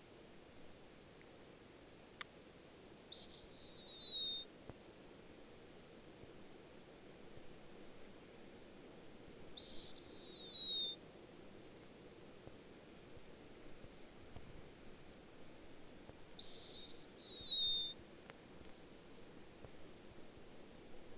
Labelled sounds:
Snowy Owl (Bubo scandiacus)